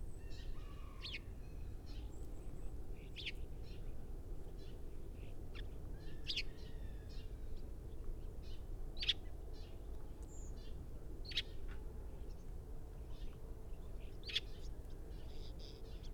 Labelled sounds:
Eurasian Tree Sparrow (Passer montanus)
- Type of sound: call